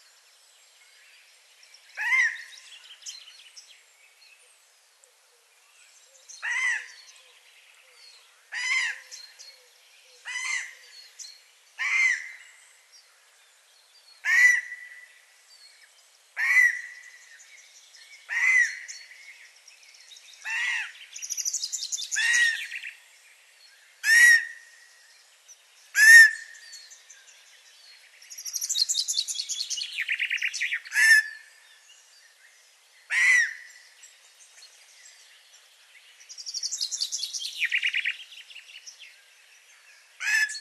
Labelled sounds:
Greater Spotted Eagle (Clanga clanga)
- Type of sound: call